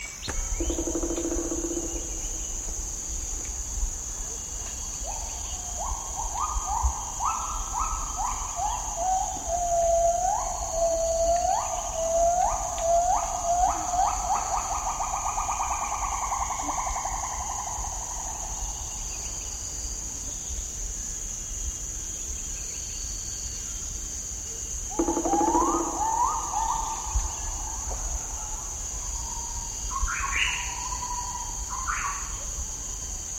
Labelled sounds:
White-bellied Woodpecker (Dryocopus javensis)
- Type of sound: drumroll
- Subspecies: javensis
- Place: Sungai Wain Protection Forest, East Kalimantan, Borneo, Indonesia
- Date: 2001-12-20